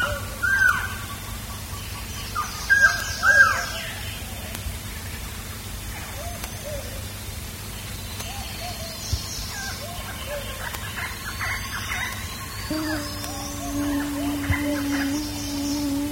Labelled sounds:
Crested Quetzal (Pharomachrus antisianus)
- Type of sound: call